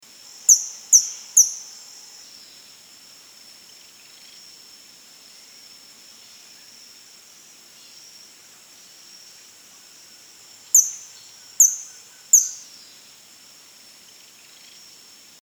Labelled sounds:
Black-headed Tody-Flycatcher (Todirostrum nigriceps)
- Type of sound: call
- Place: La Selva biological station, Heredia, Costa Rica
- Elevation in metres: 60
- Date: 2019-02-01